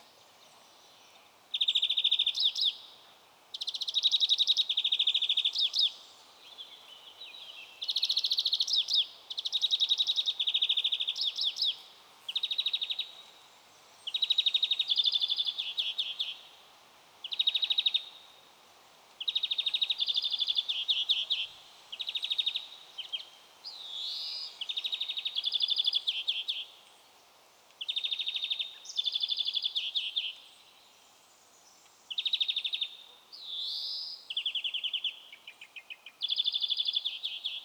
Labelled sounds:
European Greenfinch (Chloris chloris)
- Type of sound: call, song, subsong
- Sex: male
- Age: adult
- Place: Chan da Lagoa, Baiona, Pontevedra, Galicia, Spain
- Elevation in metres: 340
- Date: 2024-04-15 12:00